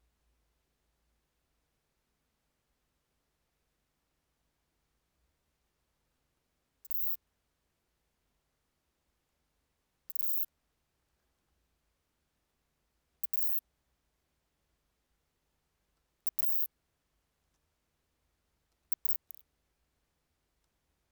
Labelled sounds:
Cyprian Plump Bush-cricket (Isophya mavromoustakisi)
- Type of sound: calling song